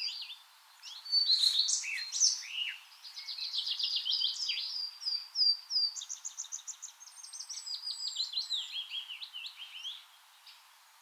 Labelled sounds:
Common Redstart (Phoenicurus phoenicurus)